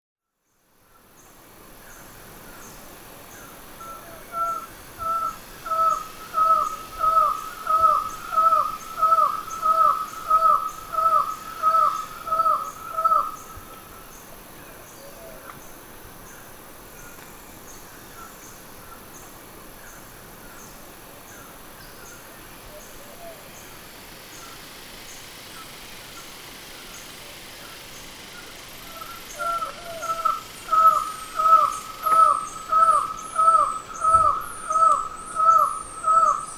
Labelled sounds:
Buckley's Forest Falcon (Micrastur buckleyi)
- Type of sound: call
- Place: Wildsumaco, 5km NW Guagua Sumaco, Napo, Ecuador
- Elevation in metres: 1450
- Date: 2011-02-22 17:10
- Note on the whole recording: ID uncertain. This strange Micrastur call came from an individual that looked to be young, with my brief views I saw some scaling on the breasts' sides. I heard it with regularity, often while I heard the normal song of Buckley's some distance away from another bird. The sound doesn't seem quite right for Collared. I'm open to comments!